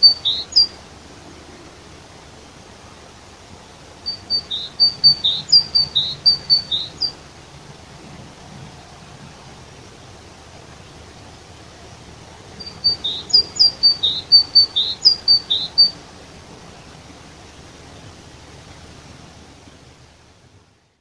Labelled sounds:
Great Tit (Parus major)
- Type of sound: song